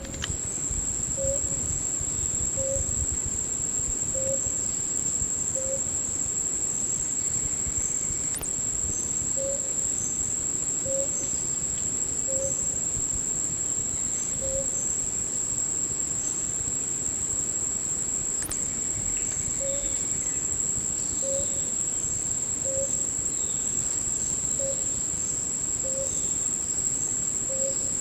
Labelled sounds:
Blue Ground Dove (Claravis pretiosa)
- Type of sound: song
- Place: Carara NP, Puntarenas, Costa Rica
- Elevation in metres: 0
- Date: 1991-12-23 10:30
- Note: ID certainty 100%. (Archiv. tape 21 side A track 10 seq. A)